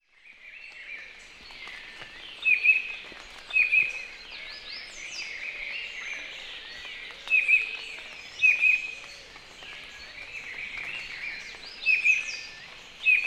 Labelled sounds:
Red-crowned Ant Tanager (Habia rubica)
- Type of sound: song
- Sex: male, uncertain
- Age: adult
- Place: Parque Natural Augusto Rushi, São José dos Campos, SP, Brazil
- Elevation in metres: 750
- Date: 2017-11-05 08:00